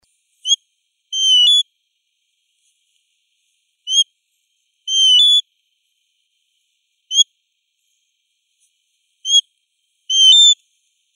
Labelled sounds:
Magellanic Oystercatcher (Haematopus leucopodus)
- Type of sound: call
- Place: Sealion Island, Falklands, United Kingdom
- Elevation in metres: 0
- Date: 2011-12-03 18:00
- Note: Near the nest with eggs